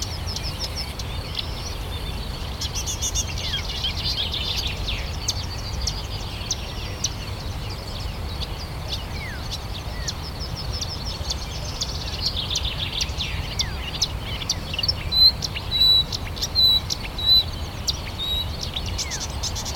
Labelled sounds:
Marsh Warbler (Acrocephalus palustris)
- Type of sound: song